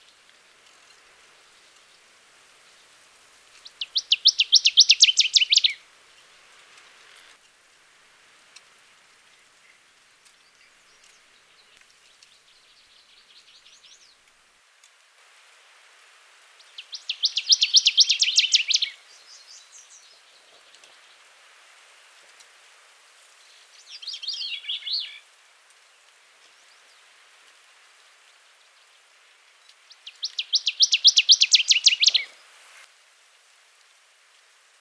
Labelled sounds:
Northern Waterthrush (Parkesia noveboracensis)
- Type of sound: song